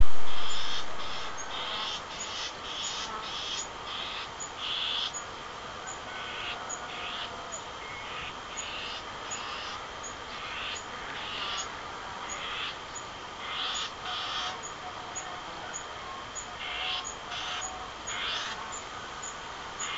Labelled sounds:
Common Whitethroat (Curruca communis)
- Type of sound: alarm call
- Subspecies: communis
- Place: Stemasy, Russian Federation
- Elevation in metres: 110
- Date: 2012-07-26